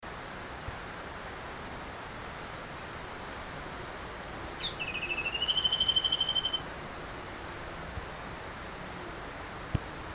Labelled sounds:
Trilling Gnatwren (Ramphocaenus melanurus)
- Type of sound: song
- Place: Río Santiago Nature Resort, Masica, Atlántida, Honduras
- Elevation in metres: 160
- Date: 2016-02-02 10:00